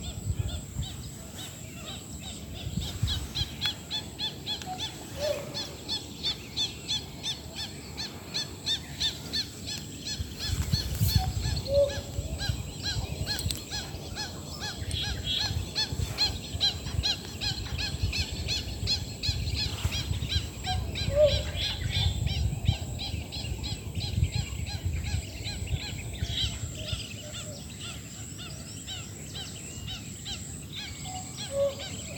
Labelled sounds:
Pied Stilt (Himantopus leucocephalus)
- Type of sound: call
- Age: adult
- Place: Leanyer, City of Darwin, Northern Territory, Australia
- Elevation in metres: 10
- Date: 2023-01-22 07:22